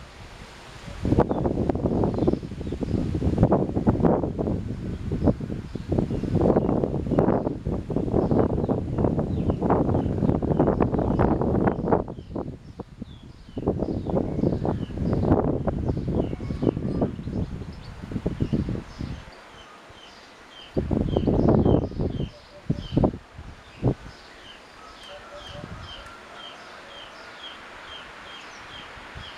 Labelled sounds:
Eurasian Hoopoe (Upupa epops)
- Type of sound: song